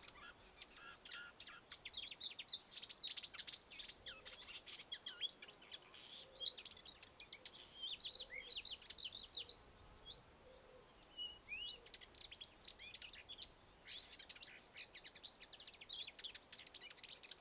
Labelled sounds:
Eastern Subalpine Warbler (Curruca cantillans)
- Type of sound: song